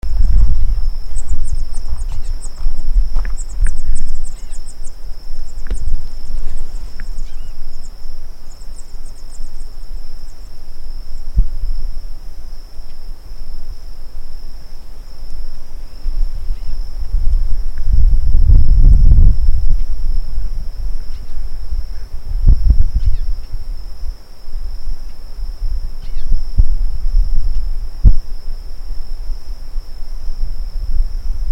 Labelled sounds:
Hooded Siskin (Spinus magellanicus)
- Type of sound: song
- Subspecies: capitalis
- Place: 2km W Perucho near Guayllabamba river, Pichincha Province, Ecuador
- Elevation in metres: 1700
- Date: 2009-05-12 18:15
- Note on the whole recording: dusk song